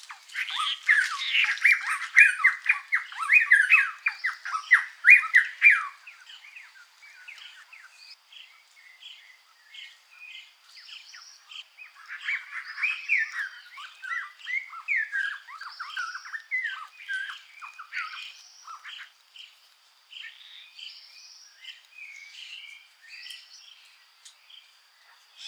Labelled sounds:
Rufous-backed Wren (Campylorhynchus capistratus)